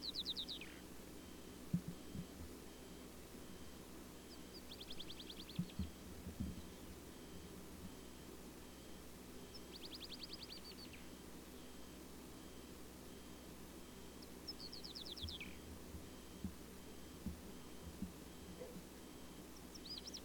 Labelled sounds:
Hume's Short-toed Lark (Calandrella acutirostris)
- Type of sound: song